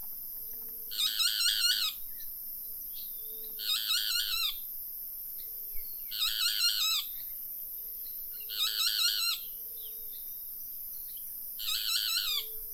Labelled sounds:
Boat-billed Flycatcher (Megarynchus pitangua)
- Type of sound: song
- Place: Botucatu, São Paulo, Brazil
- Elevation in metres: 850
- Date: 2018-12-31 09:30